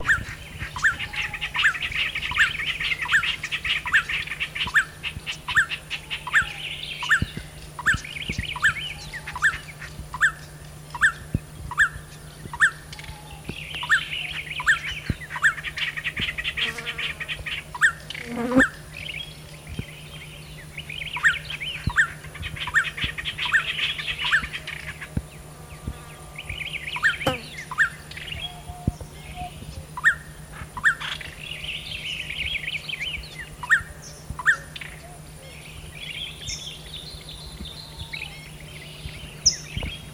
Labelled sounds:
Black Boubou (Laniarius nigerrimus)
- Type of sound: song
- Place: Manda Island, Kenya
- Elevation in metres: 0
- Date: 2012-03-25 08:00